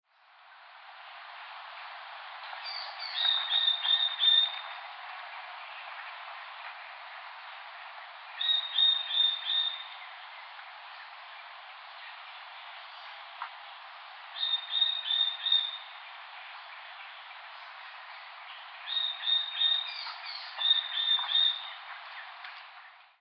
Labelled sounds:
Black-collared Apalis (Oreolais pulcher)
- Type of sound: song
- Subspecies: pulcher
- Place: Gatwamba Forest, Kenya
- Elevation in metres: 2300
- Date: 2015-11-02 12:05